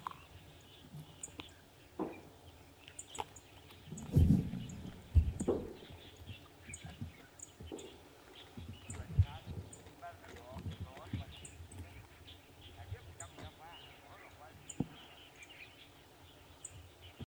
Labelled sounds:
Yellow-throated Bunting (Emberiza elegans)
- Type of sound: call